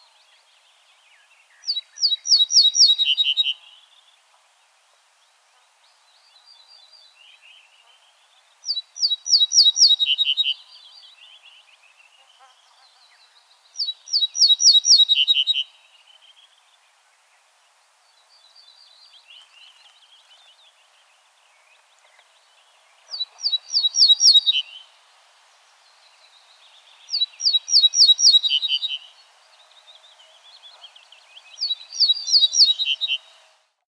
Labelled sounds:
Ortolan Bunting (Emberiza hortulana)
- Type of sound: song